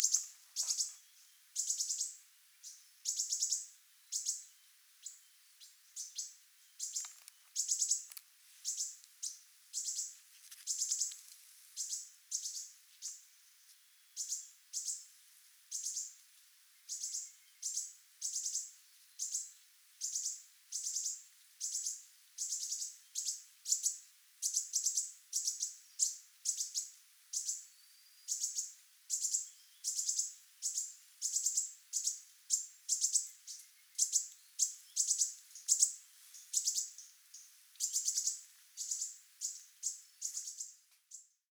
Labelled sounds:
Mrs. Gould's Sunbird (Aethopyga gouldiae)
- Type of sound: call
- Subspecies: dabryii
- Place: KM 34.5 Trail, Doi Inthanon National Park, Thailand
- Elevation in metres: 1600
- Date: 2021-12-28 11:00